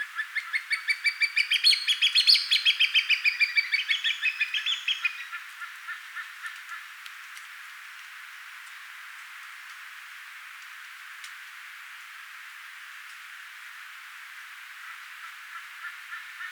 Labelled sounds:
Crowned Hornbill (Lophoceros alboterminatus)
- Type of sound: song